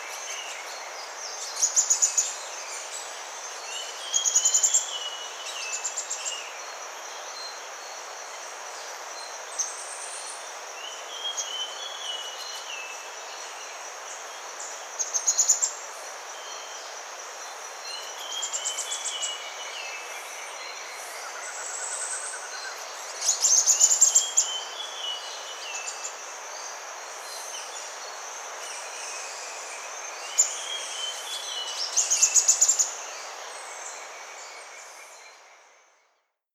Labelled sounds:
Plain Xenops (Xenops minutus)
- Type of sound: call
- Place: Rio Claro, Doradal, Antioquia, Colombia
- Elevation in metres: 400
- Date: 2018-07-16 08:15